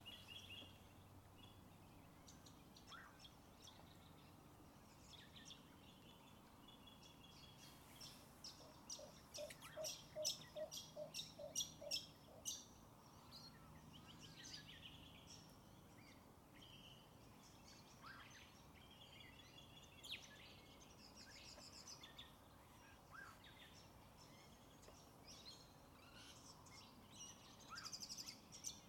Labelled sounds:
Black-backed Bittern (Ixobrychus dubius)
- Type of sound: call
- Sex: male
- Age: adult
- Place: Herdsman Lake, City of Stirling, Western Australia, Australia
- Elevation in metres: 10
- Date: 2021-09-19 07:00
- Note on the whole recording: High-pass filter run in Audacity to remove background noise. Spotless Crake and Little Grassbird calling in background, among other species. Adult male Black-backed Bittern calling - later observed (ergo the specific age and sex were able to be determined). Calling from 06h39 until 10h27, when the recordist departed. Weather cloudy and cool (cloud cover >80%)